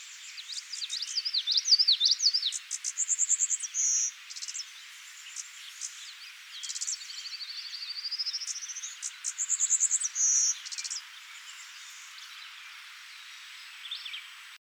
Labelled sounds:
Golden-winged Warbler (Vermivora chrysoptera)